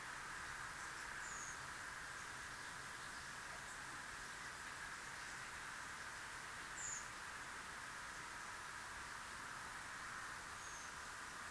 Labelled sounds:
Redwing (Turdus iliacus)
- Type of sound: call, flight call, nocturnal flight call
- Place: Aichtal, Stuttgart, Baden-Württemberg, Germany
- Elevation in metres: 380
- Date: 2023-11-08 20:00